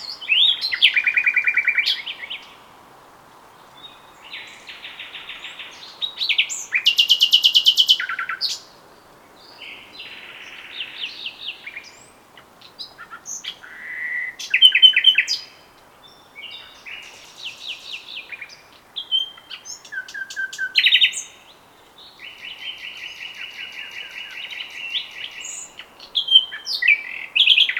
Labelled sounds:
Common Nightingale (Luscinia megarhynchos)
- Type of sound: song